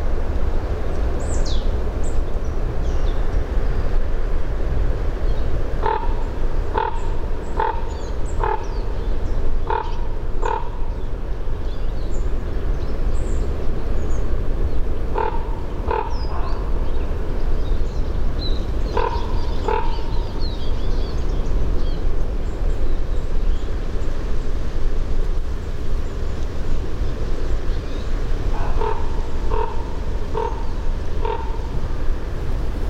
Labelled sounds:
Northern Raven (Corvus corax)
- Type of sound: call